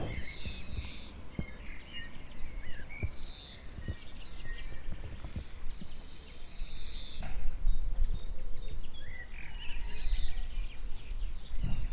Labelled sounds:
European Serin (Serinus serinus)
- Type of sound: song
- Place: Region Hannover (near Uetze), Niedersachsen, Germany
- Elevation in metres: 60
- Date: 2021-04-30 13:25
- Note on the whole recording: Olympus LS P2 - recording not modified